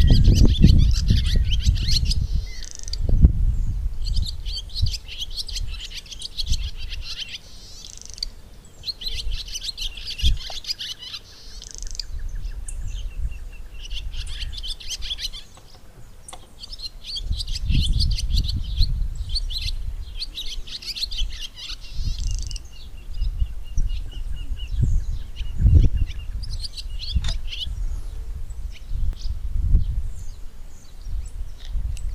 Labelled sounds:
Barn Swallow (Hirundo rustica)